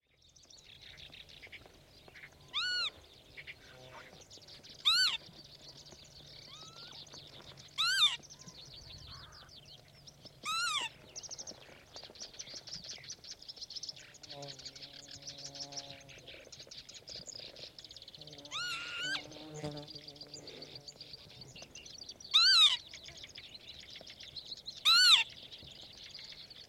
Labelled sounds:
Northern Lapwing (Vanellus vanellus)
- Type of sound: alarm call, flight call
- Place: Muraviovka Park, Russian Federation
- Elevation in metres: 120
- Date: 2016-06-06 09:17